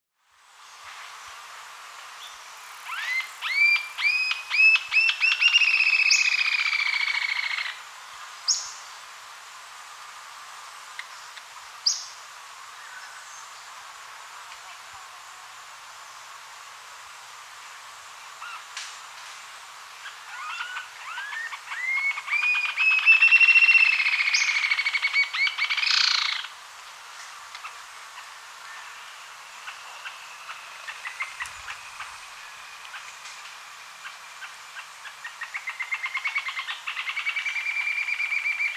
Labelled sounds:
Bluish-fronted Jacamar (Galbula cyanescens)
- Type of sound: song
- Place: Morro de Calzada, San Martín, Peru
- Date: 2008-01-01 11:30
- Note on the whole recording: ID certainty 100%. (Archiv. tape 524 side A track 123 seq. A)